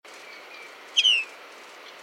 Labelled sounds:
Lapland Longspur (Calcarius lapponicus)
- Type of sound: flight call
- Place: Lierne, Trøndelag, Norway
- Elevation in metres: 340
- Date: 2020-05-21 23:25